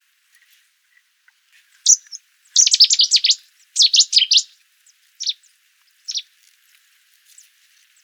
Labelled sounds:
Cetti's Warbler (Cettia cetti)
- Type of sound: call, song
- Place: Grosseto, Provincia di Grosseto, Toscana, Italy
- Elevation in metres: 0
- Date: 2015-03-19 13:00